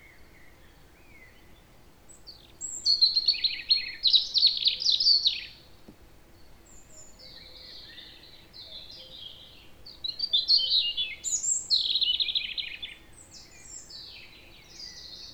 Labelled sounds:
European Robin (Erithacus rubecula)
- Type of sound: song